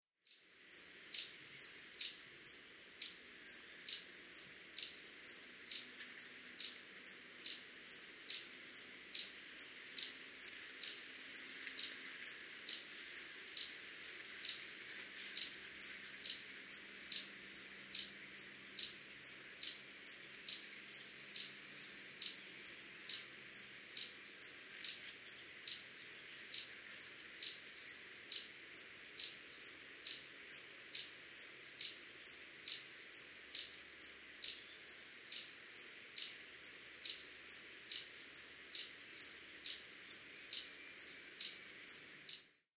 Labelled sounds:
Lesser Violetear (Colibri cyanotus)
- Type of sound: song
- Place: Mirador de Quetzales, km70 Cerro de la Muerte, San José, Costa Rica
- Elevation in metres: 2750
- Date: 2010-03-17 16:05